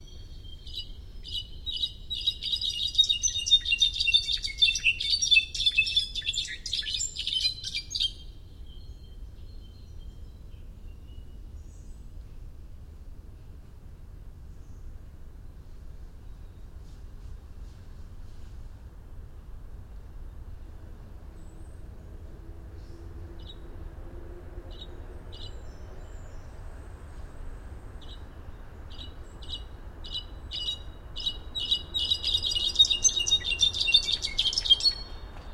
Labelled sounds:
Brown-backed Solitaire (Myadestes occidentalis)
- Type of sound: song
- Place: Mex DF entrance Desierto de los Leones, Mexico
- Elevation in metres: 2900
- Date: 2015-11-23 08:30